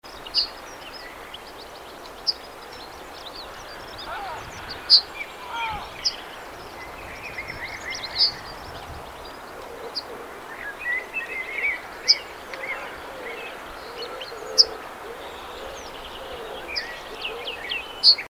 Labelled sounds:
Yellowhammer (Emberiza citrinella)
- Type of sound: call
- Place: Blackness, Falkirk, Scotland, United Kingdom
- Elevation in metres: 0
- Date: 2013-05-11 06:30
- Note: Calling from a small tree with some brush next to the shoreline. It had been feeding with another in the short grass next to the ocean